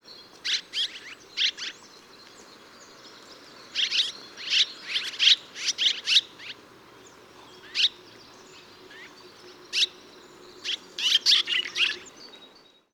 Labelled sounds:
Red-rumped Swallow (Cecropis daurica)
- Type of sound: call
- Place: PN de Monfrague, Extremadura, Spain
- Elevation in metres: 280
- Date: 2013-04-03 08:47